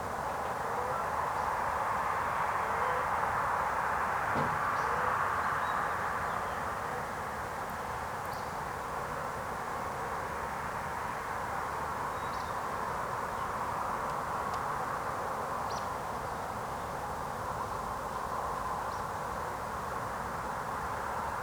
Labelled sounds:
Eurasian Woodcock (Scolopax rusticola)
- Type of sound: nocturnal flight call
- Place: Rochefort, Namur, Wallonie, Belgium
- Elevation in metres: 240
- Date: 2024-03-14 19:25